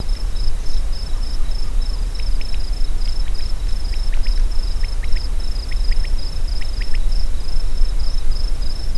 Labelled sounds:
Common Quail (Coturnix coturnix)
- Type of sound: song
- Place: Bemanevika, Bealanana District, Mahajanga Province, Madagascar
- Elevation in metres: 1600
- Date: 2020-12-04 18:00